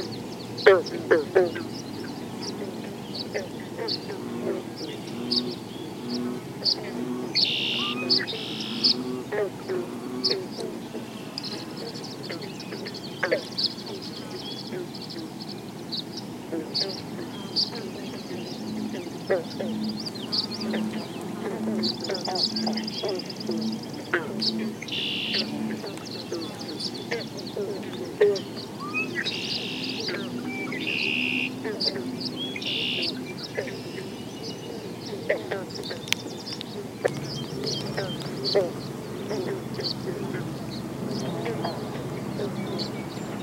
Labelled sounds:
Tree Swallow (Tachycineta bicolor)
- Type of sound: call